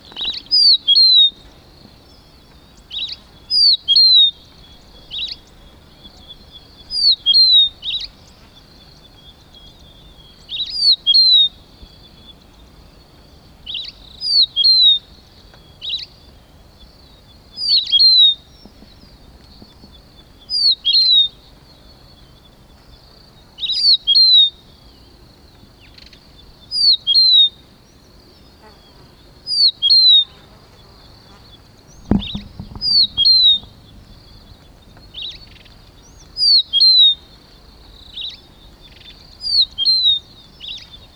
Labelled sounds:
Rufous-naped Lark (Mirafra africana)
- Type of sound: song